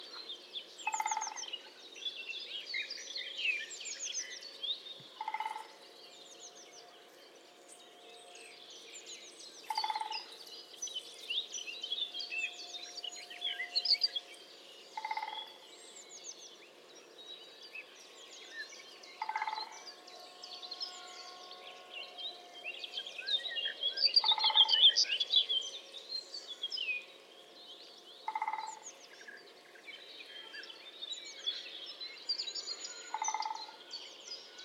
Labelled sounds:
Great Spotted Woodpecker (Dendrocopos major)
- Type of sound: drumming
- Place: Brunehaut, Hainaut, Wallonia, Belgium
- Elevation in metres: 20
- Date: 2021-04-28 12:21